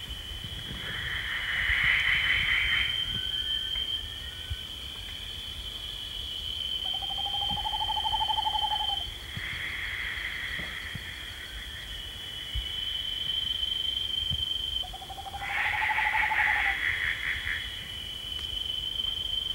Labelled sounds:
'Santa Marta' Screech-Owl (Megascops sp)
- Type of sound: song